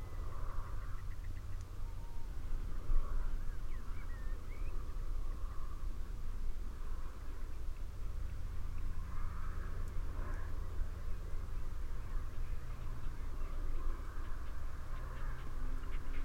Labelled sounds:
Common Quail (Coturnix coturnix)
- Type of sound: call